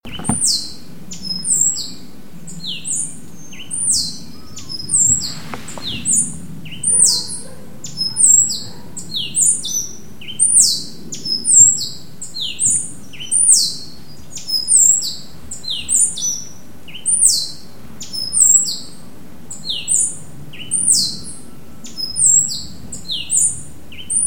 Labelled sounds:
Grey-browed Brushfinch (Arremon assimilis)
- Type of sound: song
- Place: Belmira, Antioquia, Colombia
- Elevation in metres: 2700
- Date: 2021-07-15 15:00